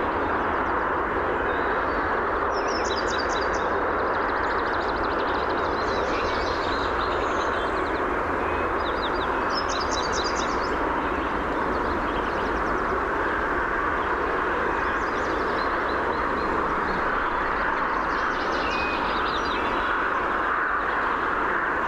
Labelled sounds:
Blue-winged Warbler (Vermivora cyanoptera)
- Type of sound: song